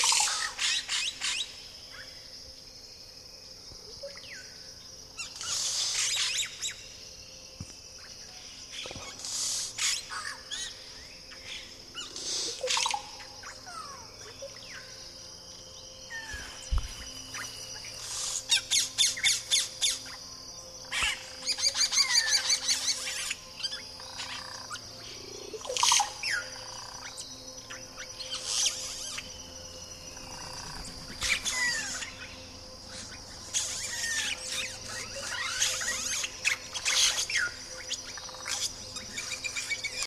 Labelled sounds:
Yellow-rumped Cacique (Cacicus cela)
- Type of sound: call